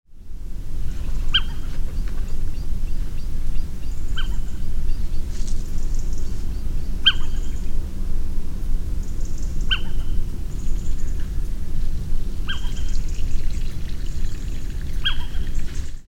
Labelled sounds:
Little Owl (Athene noctua)
- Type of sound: alarm call
- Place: Axarquía (near Sayalonga), Málaga, Andalucía, Spain
- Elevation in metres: 500
- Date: 2022-10-20 19:51